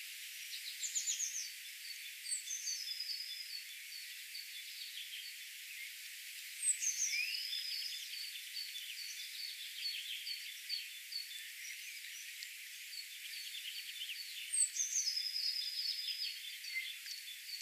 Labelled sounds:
Eurasian Blue Tit (Cyanistes caeruleus)